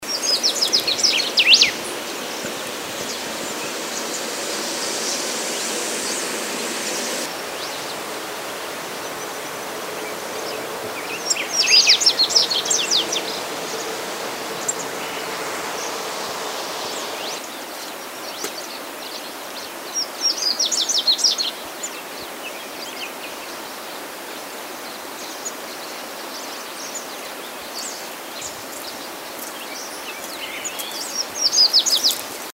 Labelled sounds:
Double-collared Seedeater (Sporophila caerulescens)
- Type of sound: song
- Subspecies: caerulescens
- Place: Argentina Barcena, Jujuy, Argentina
- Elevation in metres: 2100
- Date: 2009-03-11